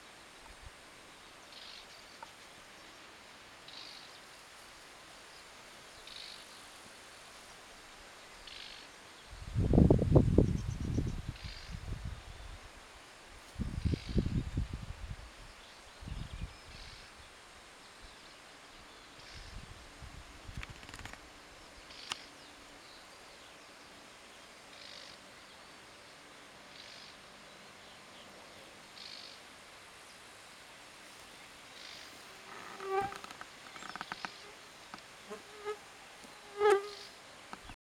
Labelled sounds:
Sedge Warbler (Acrocephalus schoenobaenus)
- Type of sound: call